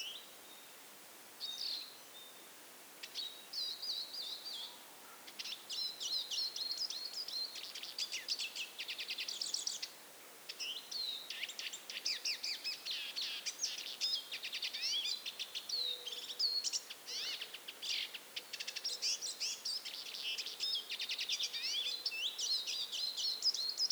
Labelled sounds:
Eurasian Siskin (Spinus spinus)